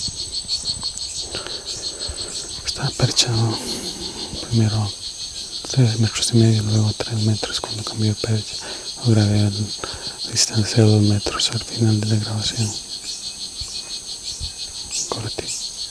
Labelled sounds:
Long-billed Hermit (Phaethornis longirostris)
- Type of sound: song